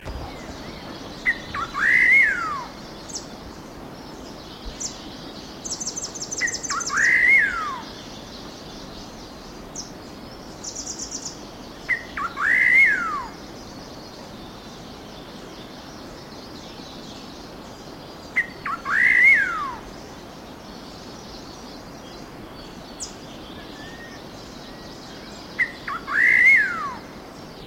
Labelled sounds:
Great Parrotbill (Conostoma aemodium)
- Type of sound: song
- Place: Wolong, near the Wo Yu Ping research station, China
- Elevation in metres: 2500
- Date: 1999-06-04
- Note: Previously published on AVoCet as AV4981. Certainty: 100%. ID determined by: not specifically indicated; recordist normally sees birds recorded and indicates if any question. GPS: xeno-canto. the second set of calls are a response to playback of the first set of calls which is presumably the song